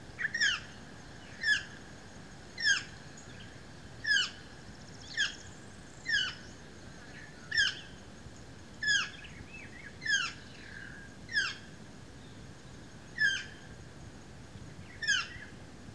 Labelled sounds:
Plush-crested Jay (Cyanocorax chrysops)
- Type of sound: call